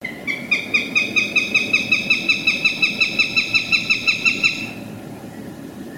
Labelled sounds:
Northern Goshawk (Accipiter gentilis)
- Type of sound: call
- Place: Le Bois-Plage-en-Ré, Charente-Maritime, Nouvelle-Aquitaine, France
- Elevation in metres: 10
- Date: 2013-03-14 07:30